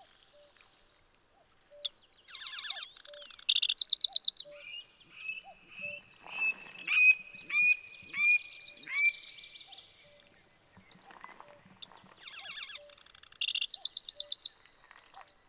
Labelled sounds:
Pallas's Grasshopper Warbler (Helopsaltes certhiola)
- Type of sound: song